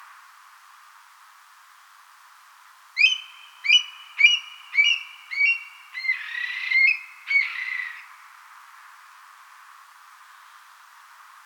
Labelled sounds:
Eurasian Stone-curlew (Burhinus oedicnemus)
- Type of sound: nocturnal flight call
- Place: Maresme (near El Masnou), Barcelona, Catalunya, Spain
- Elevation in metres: 40
- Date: 2022-11-05 02:26